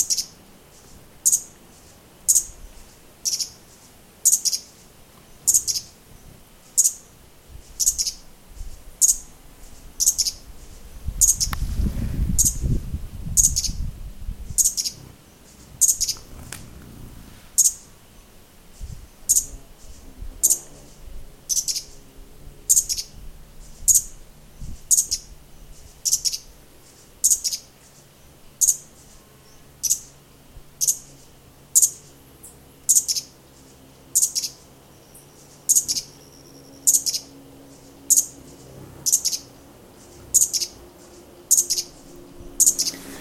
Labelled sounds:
Lesser Violetear (Colibri cyanotus)
- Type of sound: song